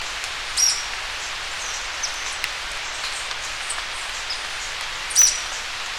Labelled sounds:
Rufous-breasted Flycatcher (Leptopogon rufipectus)
- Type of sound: call
- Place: San Isidro lodge, Napo, Ecuador
- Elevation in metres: 1800
- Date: 2006-02-20 09:30